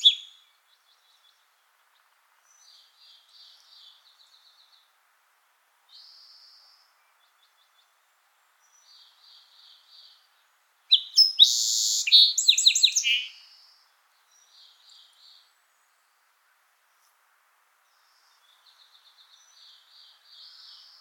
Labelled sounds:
Song Sparrow (Melospiza melodia)
- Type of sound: song